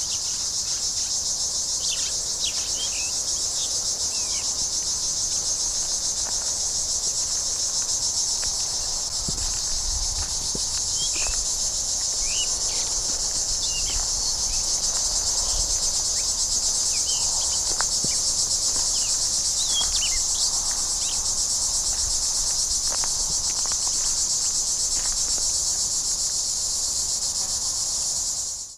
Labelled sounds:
Rufous-tailed Scrub Robin (Cercotrichas galactotes)